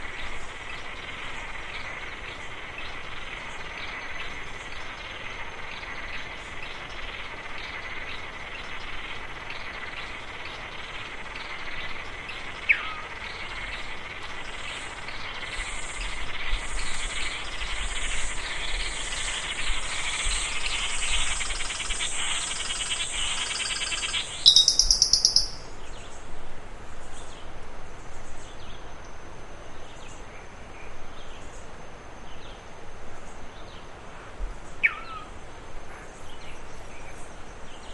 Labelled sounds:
Blue Manakin (Chiroxiphia caudata)
- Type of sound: song